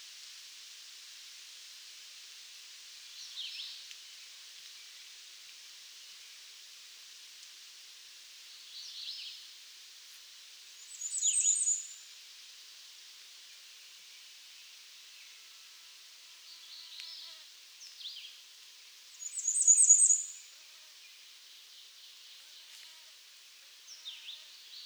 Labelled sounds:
Bay-breasted Warbler (Setophaga castanea)
- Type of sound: song